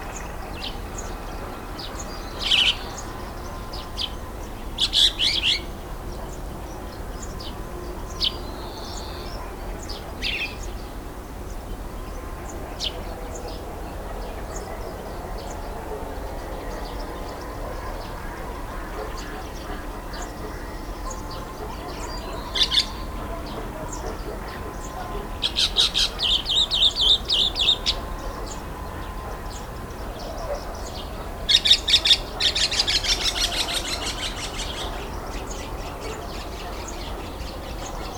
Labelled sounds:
Daurian Starling (Agropsar sturninus)